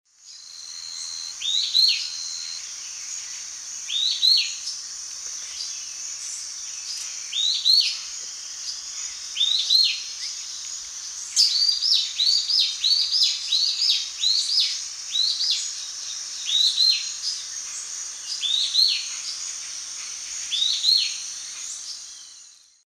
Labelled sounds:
Dot-backed Antbird (Hylophylax punctulatus)
- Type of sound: duet
- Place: Sucumbíos: 'La Selva Jungle Lodge', n bank Río Napo, Ecuador
- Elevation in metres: 220